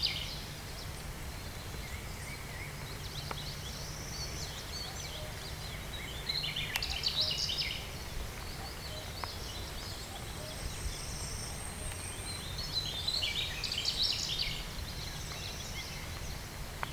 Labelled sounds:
Mugimaki Flycatcher (Ficedula mugimaki)
- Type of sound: song